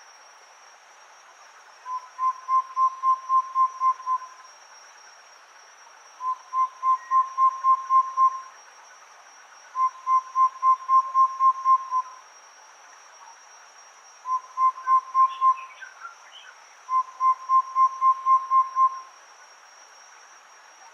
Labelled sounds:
White-spotted Flufftail (Sarothrura pulchra)
- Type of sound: song